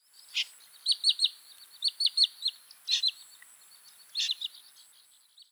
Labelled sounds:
Pin-tailed Snipe (Gallinago stenura)
- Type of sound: flight call
- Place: That Luang lake & fields, Vientiane Prefecture, Laos
- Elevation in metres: 160
- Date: 2020-09-06 07:45
- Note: Call after I accidentally flushed the bird; ID based on call (Common Snipe was also present in the area, both species may be seen side by side here)